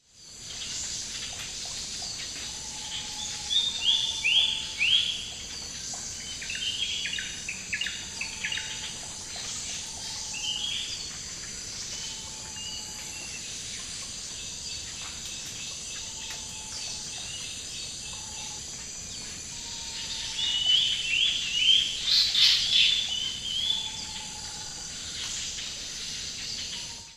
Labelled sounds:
Lesser Cuckooshrike (Lalage fimbriata)
- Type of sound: song
- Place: Trail to Krung Ching Waterfall, Khao Luang National Park, Thailand
- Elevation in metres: 300
- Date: 2016-04-21 07:30